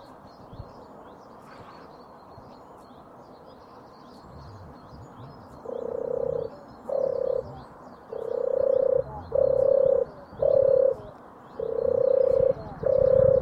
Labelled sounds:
European Turtle Dove (Streptopelia turtur)
- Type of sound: song